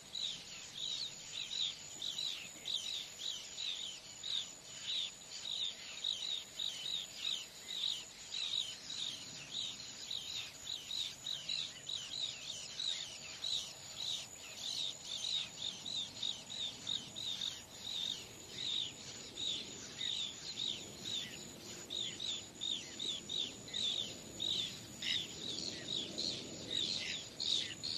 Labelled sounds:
Whiskered Tern (Chlidonias hybrida)